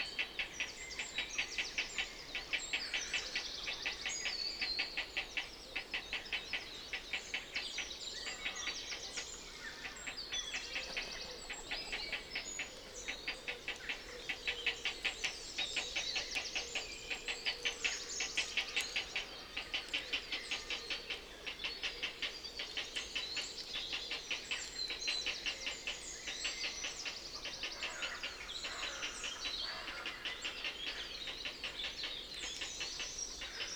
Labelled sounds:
Grey Heron (Ardea cinerea)